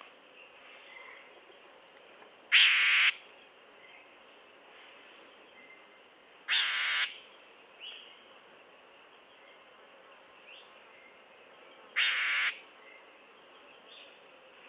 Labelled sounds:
Souza's Shrike (Lanius souzae)
- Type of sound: call